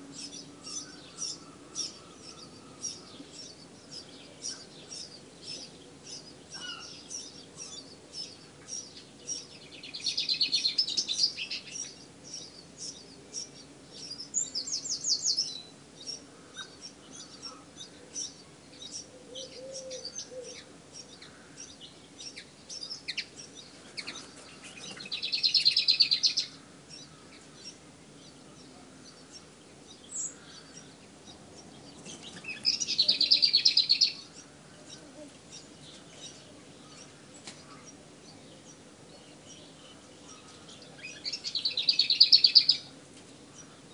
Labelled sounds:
Lesser Whitethroat (Curruca curruca)
- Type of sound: song